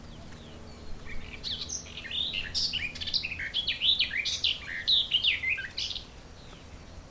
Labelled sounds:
Garden Warbler (Sylvia borin)
- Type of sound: song
- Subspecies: borin
- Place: Drégelypalánk, Levice, Nitriansky kraj, Hungary
- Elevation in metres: 130
- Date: 2016-06-11 06:46